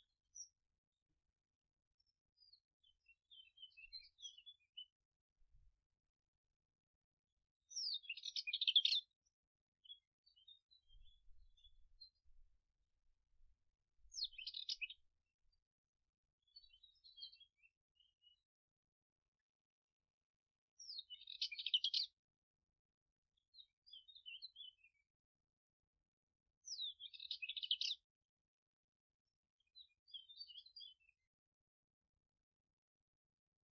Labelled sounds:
Dartford Warbler (Curruca undata)